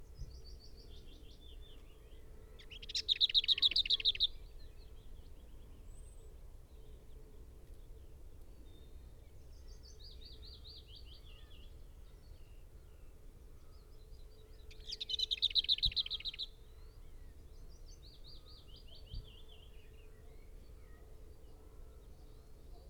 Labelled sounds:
Lesser Whitethroat (Curruca curruca)
- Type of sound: song
- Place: Ryedale District (near West Lutton), North Yorkshire, England, United Kingdom
- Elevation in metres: 100
- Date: 2016-04-30 07:32